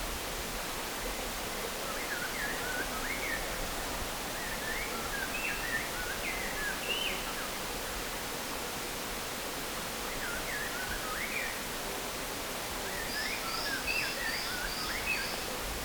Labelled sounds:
African Hill Babbler (Sylvia abyssinica)
- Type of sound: song
- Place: Suni camp surroundings, daily trips, Chita Forest, southern Udzungwa Scarp, Tanzania
- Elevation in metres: 1651
- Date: 2019-07-13 11:55